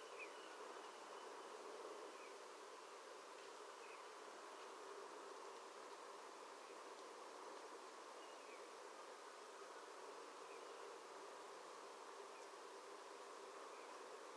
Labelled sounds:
Eurasian Dotterel (Charadrius morinellus)
- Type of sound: nocturnal flight call